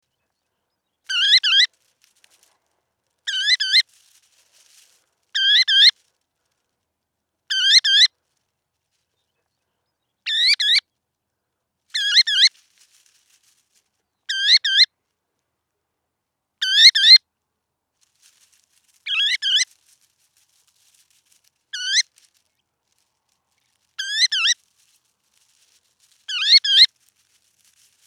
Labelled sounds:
Stilt Sandpiper (Calidris himantopus)
- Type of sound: call
- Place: Dalton Highway, Mile 405 Pipeline Access Road, North Slope Borough, Alaska, United States
- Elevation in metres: 30
- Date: 2014-07-02 20:20
- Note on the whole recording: alarm calls during a distractions display from the same bird as in XC203565